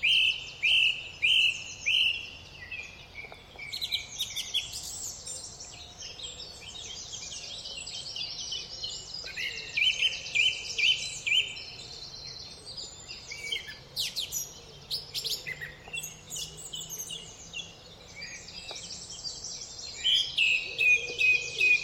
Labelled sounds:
Song Thrush (Turdus philomelos)
- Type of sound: song